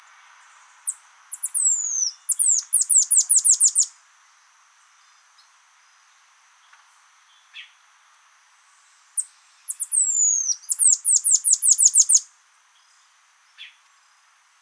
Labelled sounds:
Montane Woodcreeper (Lepidocolaptes lacrymiger)
- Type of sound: song
- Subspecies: aequatorialis
- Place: Septimo Paraiso, Mindo, Pichincha, Ecuador
- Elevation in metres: 1400
- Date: 2017-10-04 11:00